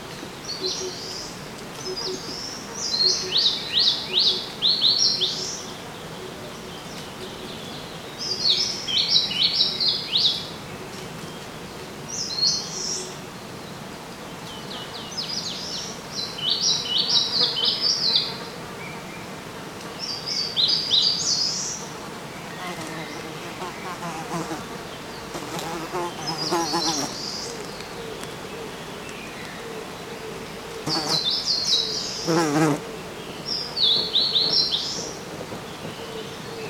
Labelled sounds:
Eastern Crowned Warbler (Phylloscopus coronatus)
- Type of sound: song